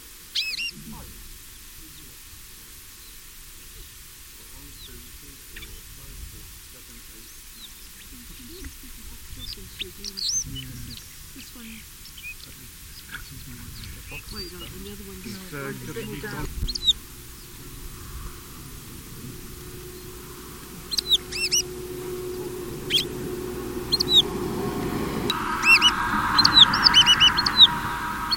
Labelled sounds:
White-rumped Snowfinch (Onychostruthus taczanowskii)